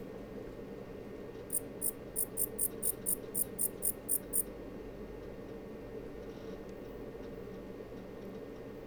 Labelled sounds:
Pholidoptera aptera
- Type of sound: calling song
- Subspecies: bulgarica
- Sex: male
- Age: adult
- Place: E Rhodope Mts: near Boubino village, Bulgaria
- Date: 2008-06-30 00:00
- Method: studio recording